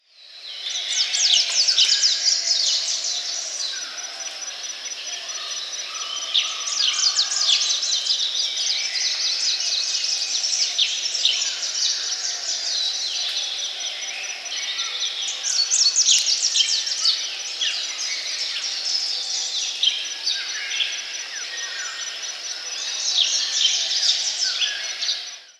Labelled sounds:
Greenish Warbler (Phylloscopus trochiloides)
- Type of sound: song
- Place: Bardia National Park, Bheri, Mid-Western Region, Nepal
- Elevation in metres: 180
- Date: 2013-03-07 10:30